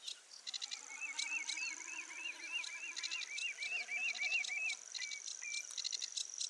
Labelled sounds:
Common Redshank (Tringa totanus)
- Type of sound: flight call
- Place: Lawki Swamp, Biebrza NP, Gm. Trzcianne, moniecki, podlaskie, Poland
- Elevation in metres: 100
- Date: 2020-05-22 5:15